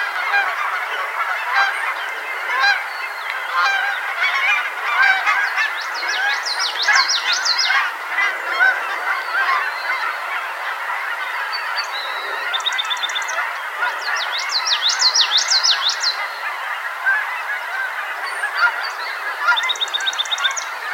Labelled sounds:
Common Yellowthroat (Geothlypis trichas)
- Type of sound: call